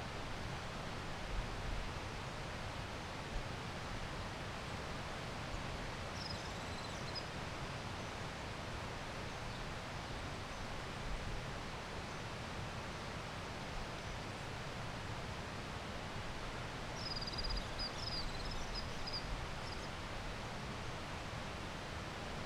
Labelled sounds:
Lemon-browed Flycatcher (Conopias cinchoneti)
- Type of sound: song